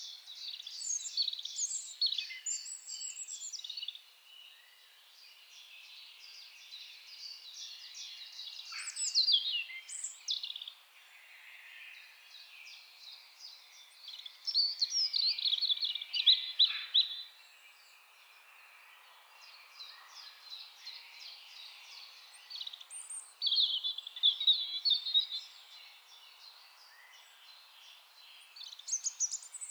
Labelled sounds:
European Robin (Erithacus rubecula)
- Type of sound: song